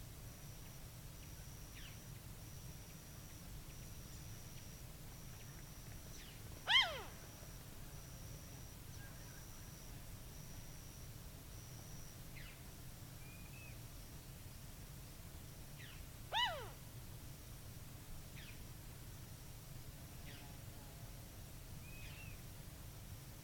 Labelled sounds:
Guianan Cock-of-the-rock (Rupicola rupicola)